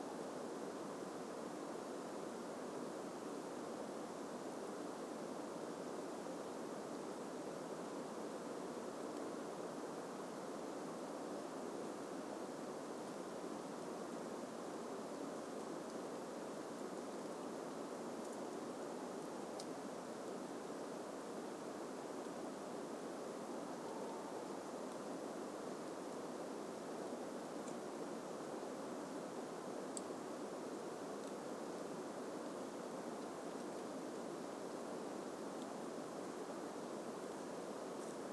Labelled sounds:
Tawny Owl (Strix aluco)
- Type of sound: song